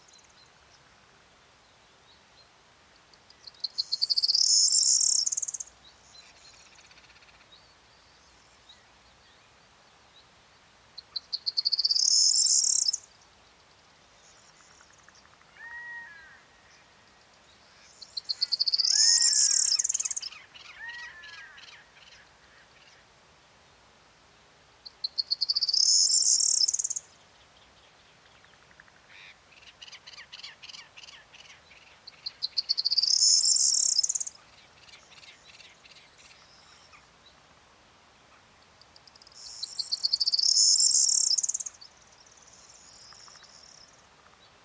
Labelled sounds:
Corn Bunting (Emberiza calandra)
- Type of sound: song